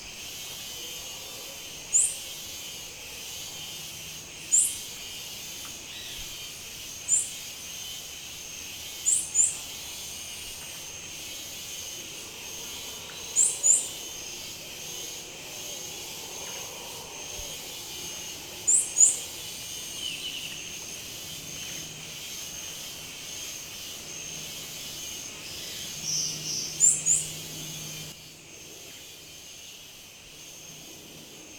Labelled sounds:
White-shouldered Tanager (Loriotus luctuosus)
- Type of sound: call